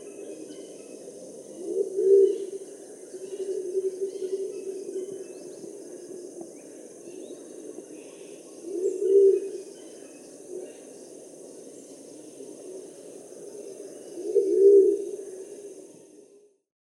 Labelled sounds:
Green Imperial Pigeon (Ducula aenea)